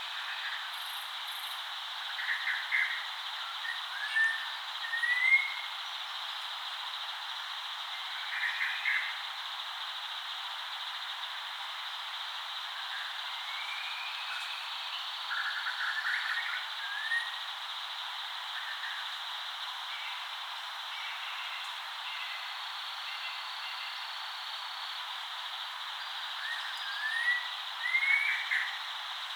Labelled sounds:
Tanzanian Illadopsis (Illadopsis distans)
- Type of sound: song